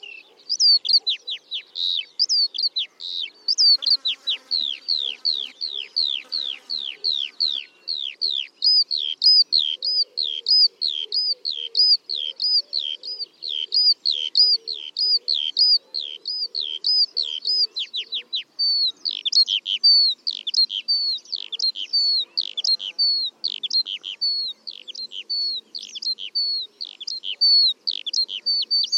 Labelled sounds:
Eurasian Skylark (Alauda arvensis)
- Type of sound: song